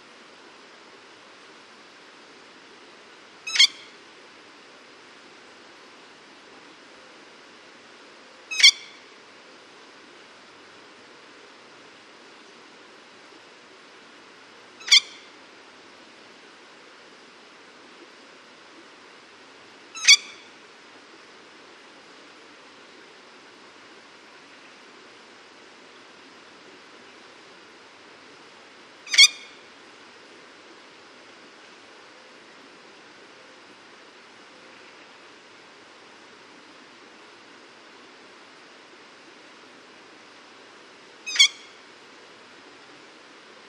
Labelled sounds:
New Caledonian Friarbird (Philemon diemenensis)
- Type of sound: call